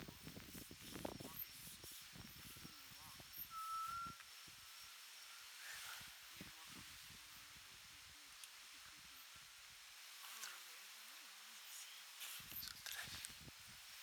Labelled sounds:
Thicket Tinamou (Crypturellus cinnamomeus)
- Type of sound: song
- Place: Sima de las Cotorras, Ocozocoautla de Espinosa, Chiapas, Mexico
- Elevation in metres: 850
- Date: 2017-10-28 19:00